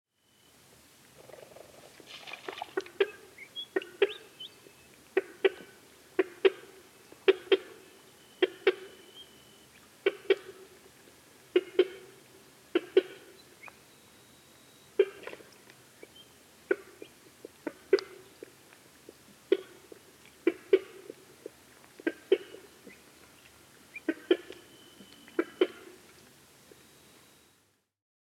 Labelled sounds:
Black-tailed Nativehen (Tribonyx ventralis)
- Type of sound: call
- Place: Mount Wood Homestead area, Sturt NP, New South Wales, Australia
- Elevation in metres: 130
- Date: 2020-08-28 23:00